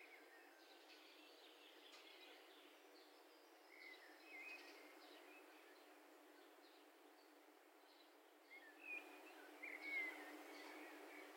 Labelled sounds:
House Sparrow (Passer domesticus)